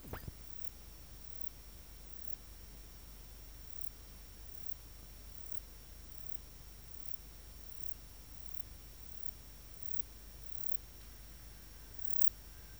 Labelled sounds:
Metrioptera caprai
- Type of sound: calling song
- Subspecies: caprai
- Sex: male
- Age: adult
- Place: Lazio, Mt. Terminillio near Rieti, Italy
- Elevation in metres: 1800
- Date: 1996-09-13
- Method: studio recording
- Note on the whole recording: Filename: meca9607_125.wav; light: position-detection lamp; tape no.: RKG96-3; Mikroentfernung 10 cm